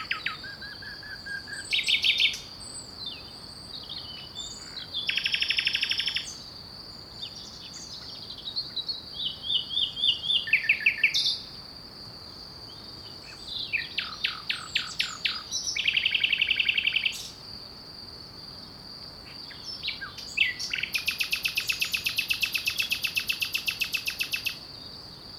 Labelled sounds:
Common Nightingale (Luscinia megarhynchos)
- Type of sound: song